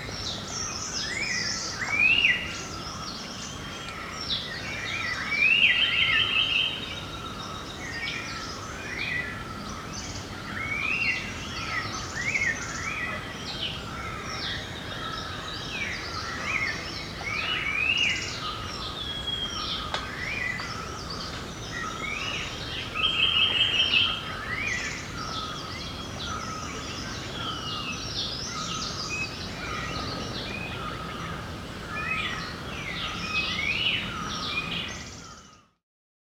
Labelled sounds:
Chestnut-crowned Laughingthrush (Trochalopteron erythrocephalum)
- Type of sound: song